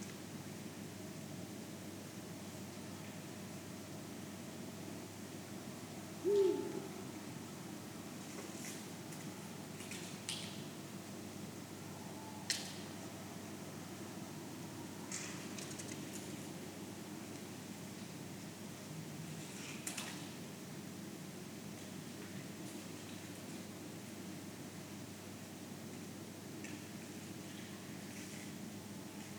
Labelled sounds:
Eurasian Eagle-Owl (Bubo bubo)
- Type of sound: song